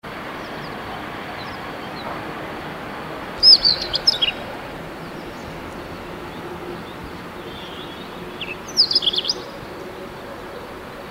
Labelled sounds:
Brown Rock Chat (Oenanthe fusca)
- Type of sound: song
- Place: Shapura House, Bani Park, Jaipur, Rajastan, India
- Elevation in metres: 200
- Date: 2011-03-08
- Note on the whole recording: Calling from the roof of the building across from our hotel another can be heard in the back ground